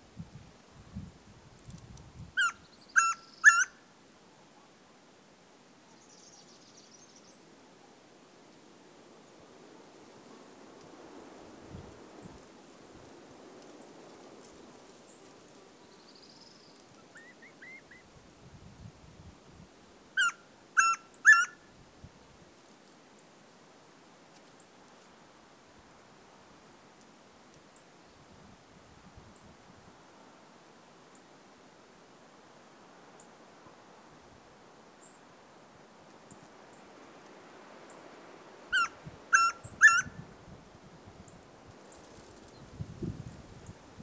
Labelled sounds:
Tawny Antpitta (Grallaria quitensis)
- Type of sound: song